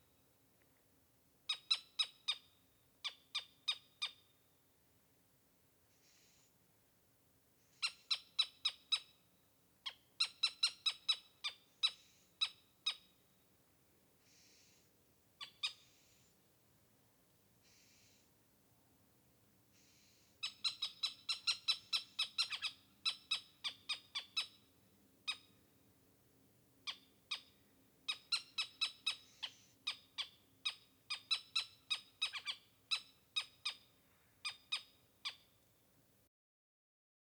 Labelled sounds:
Little Owl (Athene noctua)
- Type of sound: alarm call